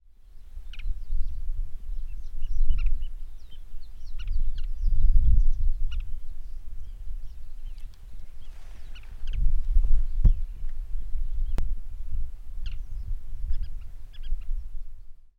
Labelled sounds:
Black-winged Pratincole (Glareola nordmanni)
- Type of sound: flight call
- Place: Korgalzhyn region, Akmola, Kazakhstan
- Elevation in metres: 320
- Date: 2022-07-08 08:00